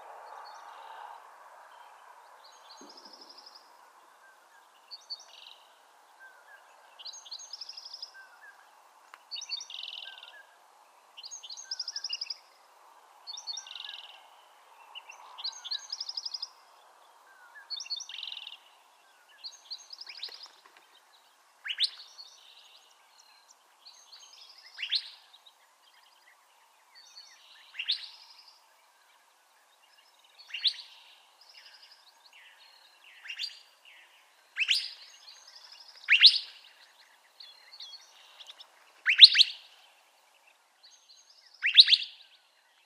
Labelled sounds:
Curve-billed Thrasher (Toxostoma curvirostre)